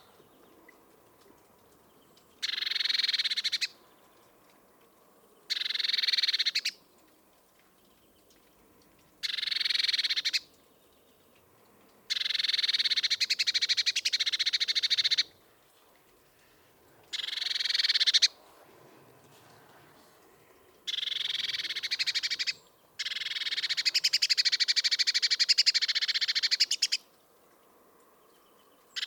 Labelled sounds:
Eurasian Blue Tit (Cyanistes caeruleus)
- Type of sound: song